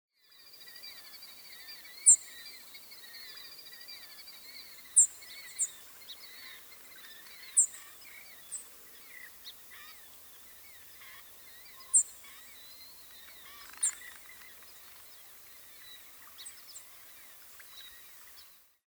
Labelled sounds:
Savannah Sparrow (Passerculus sandwichensis)
- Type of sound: call, flight call
- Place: Whitewater Draw WA, near McNeal, Cochise Co, Arizona, United States
- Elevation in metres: 1200
- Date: 2012-02-08 06:27